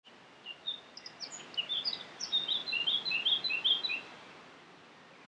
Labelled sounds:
Eurasian Blackcap (Sylvia atricapilla)
- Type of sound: song
- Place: Cavaglio-spoccia (near Ponte Spoccia), Provincia del Verbano-Cusio-Ossola, Piemonte, Italy
- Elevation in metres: 480
- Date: 2017-06-01 09:30